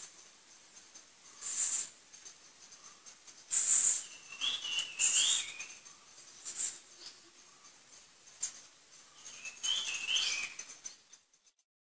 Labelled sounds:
Brown-cheeked Fulvetta (Alcippe poioicephala)
- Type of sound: call